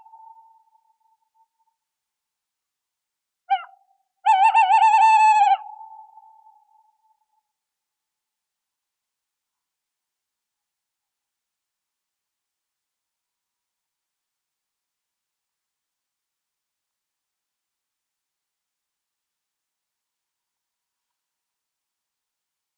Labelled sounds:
Tawny Owl (Strix aluco)
- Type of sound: song